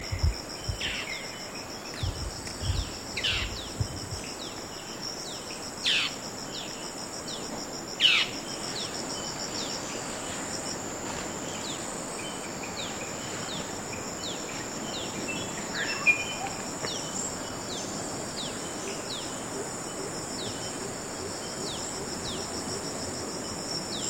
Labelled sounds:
Metallic Starling (Aplonis metallica)
- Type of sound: call
- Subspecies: metallica
- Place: Kai Besar, Indonesia
- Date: 1998-03-24
- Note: Previously published on AVoCet as AV4827. Certainty: slightly less than 100%. ID determined by: not specifically indicated; recordist normally sees birds recorded and indicates if any question. GPS: Estimate from Google Earth